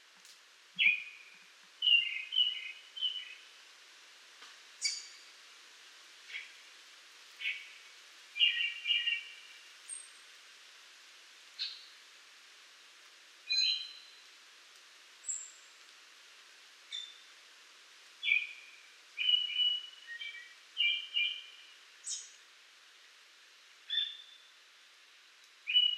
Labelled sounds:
Black Thrush (Turdus infuscatus)
- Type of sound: song